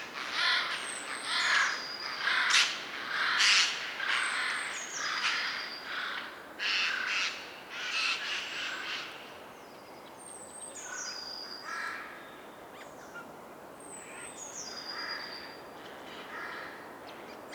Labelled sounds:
Eurasian Jay (Garrulus glandarius)